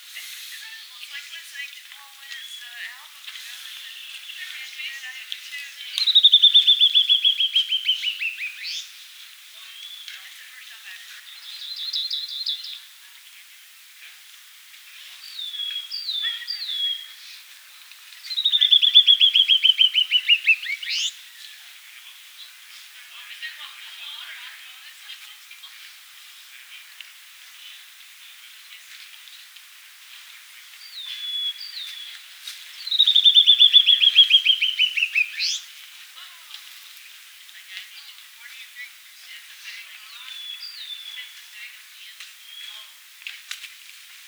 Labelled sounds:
Canyon Wren (Catherpes mexicanus)
- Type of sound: song
- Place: JE Canyon Ranch, Las Animas County, Colorado, United States
- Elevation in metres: 1600
- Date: 2016-05-15 08:43
- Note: A Canyon Wren singing a somewhat aberrant song